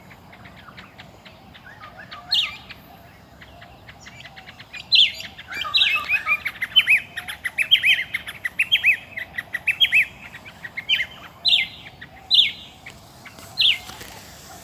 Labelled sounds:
White-gaped Honeyeater (Stomiopera unicolor)
- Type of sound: song
- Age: adult
- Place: Charles Darwin University, Darwin Municipality, Northern Territory, Australia
- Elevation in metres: 10
- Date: 2021-04-20 06:55